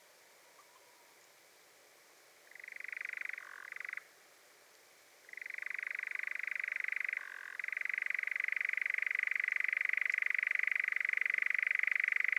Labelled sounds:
European Nightjar (Caprimulgus europaeus)
- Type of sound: song
- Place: Arrondissement de Rouen (near Mauny), Seine-Maritime, Normandy, France
- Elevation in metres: 80
- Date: 2022-05-20 02:23